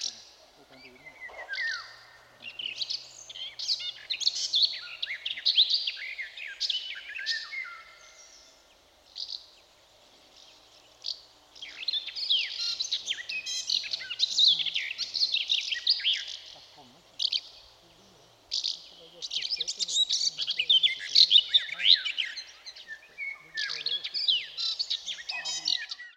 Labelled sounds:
Eurasian Golden Oriole (Oriolus oriolus)
- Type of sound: song